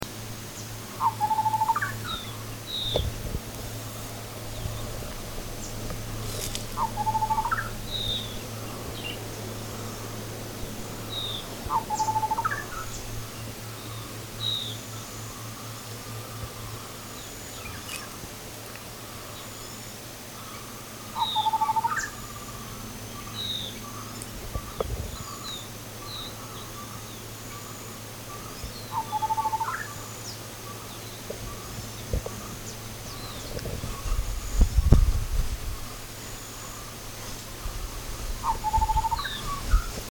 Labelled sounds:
Indian Scimitar Babbler (Pomatorhinus horsfieldii)
- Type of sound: song
- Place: Munnar, Kerala, India
- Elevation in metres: 1500
- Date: 2010-01-14